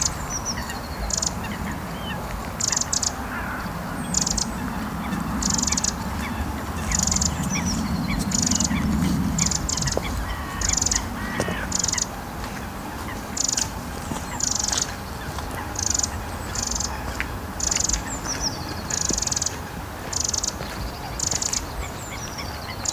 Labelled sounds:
Eurasian Wren (Troglodytes troglodytes)
- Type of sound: alarm call
- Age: adult
- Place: Triboltingen (near Ermatingen), Kreuzlingen, Thurgau, Switzerland
- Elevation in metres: 400
- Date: 2021-01-30 10:52
- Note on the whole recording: Warnruf aus einem Busch der im Schilf versteckt ist